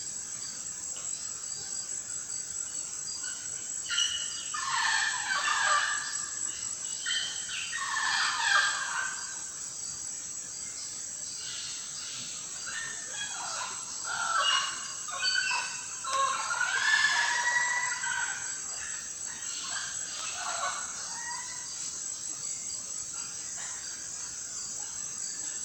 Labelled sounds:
Southern Mealy Amazon (Amazona farinosa)
- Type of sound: song
- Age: adult
- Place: Pipeline Road, Soberania National Park, Panama
- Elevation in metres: 70
- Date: 2020-07-30 07:56